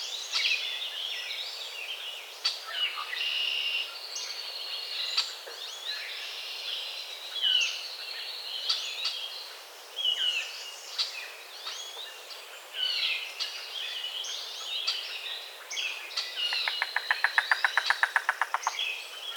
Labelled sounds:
Yellow-billed Cuckoo (Coccyzus americanus)
- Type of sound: call